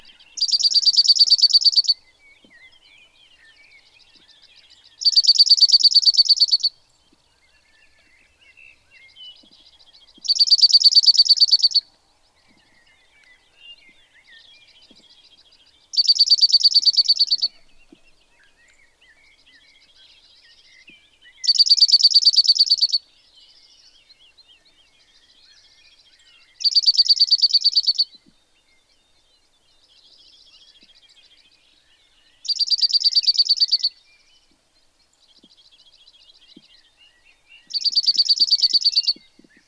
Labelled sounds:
Cirl Bunting (Emberiza cirlus)
- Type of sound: song
- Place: Arboussols, Pyrénées-Orientales, Occitanie, France
- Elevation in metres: 600
- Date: 2019-04-02 06:30